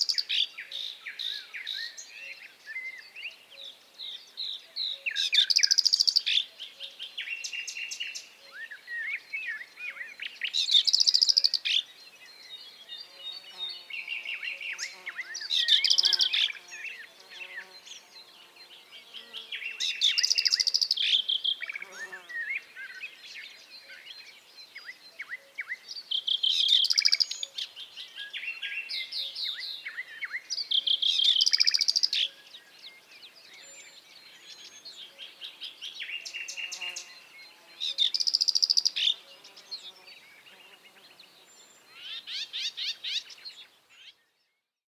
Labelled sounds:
Common Whitethroat (Curruca communis)